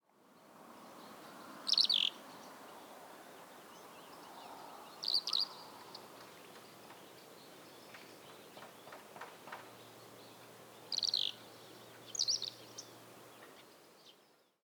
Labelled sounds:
Eurasian Skylark (Alauda arvensis)
- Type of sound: flight call
- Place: Gmina Narewka (near Siemianówka), Powiat hajnowski, Podlaskie, Poland
- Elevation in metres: 150
- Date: 2021-07-19 05:30